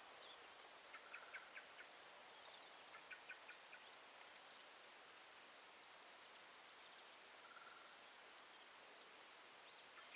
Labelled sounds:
European Robin (Erithacus rubecula)
- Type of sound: call